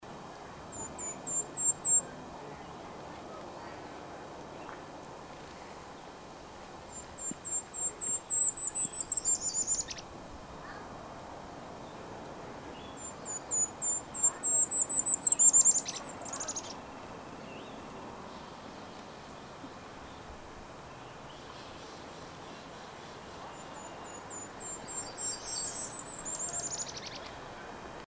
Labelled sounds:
Golden-crowned Kinglet (Regulus satrapa)
- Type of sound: song
- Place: New Found Gap, North Carolina, United States
- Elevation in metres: 1500
- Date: 2013-05-25 10:30